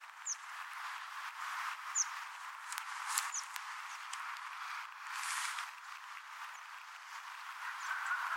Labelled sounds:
Buff-bellied Pipit (Anthus rubescens)
- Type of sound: call
- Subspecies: japonicus
- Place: Batumi, Adjara, Georgia
- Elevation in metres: 200
- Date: 2015-10-31 16:00